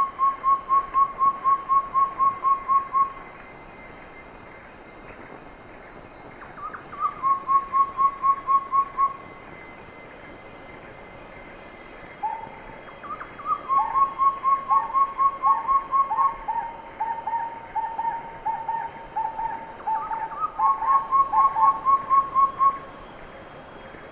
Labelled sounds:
Black-throated Babbler (Stachyris nigricollis)
- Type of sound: song